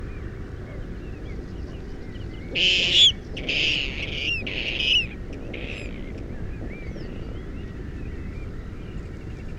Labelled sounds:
Water Rail (Rallus aquaticus)
- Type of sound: call, song
- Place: Ireland (near Tacumshane), Wexford, County Wexford, Ireland
- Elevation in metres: 10
- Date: 2021-06-11 22:00